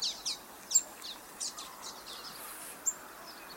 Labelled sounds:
Common Waxbill (Estrilda astrild)
- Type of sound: flight call
- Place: Estuário do Âncora, Caminha, Viana do Castelo, Portugal
- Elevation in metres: 0
- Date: 2022-08-05 09:09